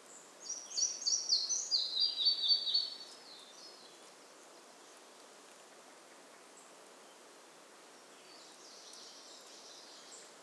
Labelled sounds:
Red-breasted Flycatcher (Ficedula parva)
- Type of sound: song